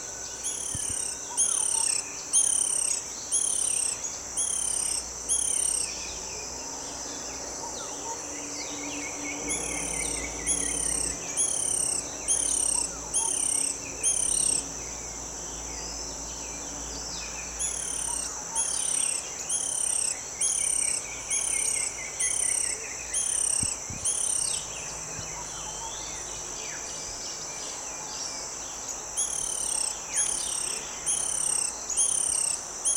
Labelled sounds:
Violet-bellied Hummingbird (Chlorestes julie)
- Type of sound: song
- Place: Chigorodó, Antioquia, Colombia
- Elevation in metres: 70
- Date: 2018-03-27 06:00